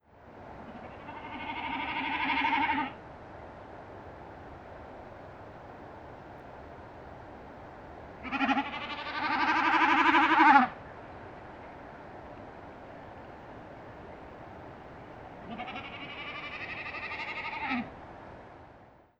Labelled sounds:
Common Snipe (Gallinago gallinago)
- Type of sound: song
- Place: Umeå stad, Västerbottens län, Sweden
- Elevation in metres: 10
- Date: 2021-05-08 23:00